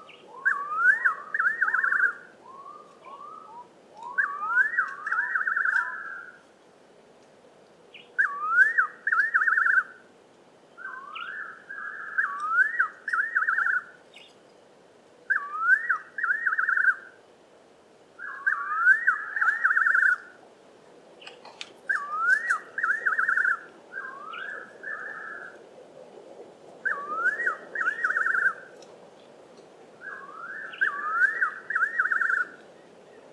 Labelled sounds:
Fiery-necked Nightjar (Caprimulgus pectoralis)